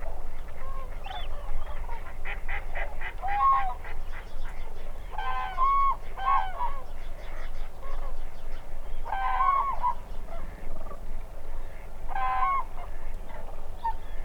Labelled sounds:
Common Crane (Grus grus)
- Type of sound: call